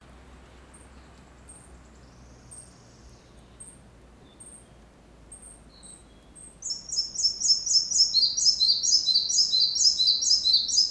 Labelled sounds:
Red-breasted Flycatcher (Ficedula parva)
- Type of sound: song
- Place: Berlin, Berlin, Germany
- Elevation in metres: 40
- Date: 2018-05-31 14:18